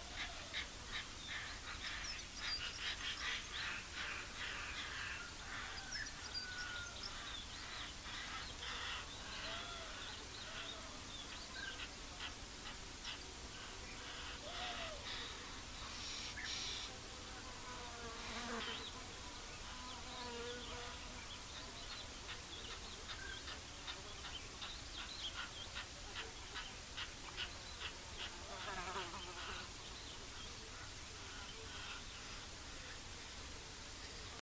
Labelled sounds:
European Roller (Coracias garrulus)
- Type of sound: call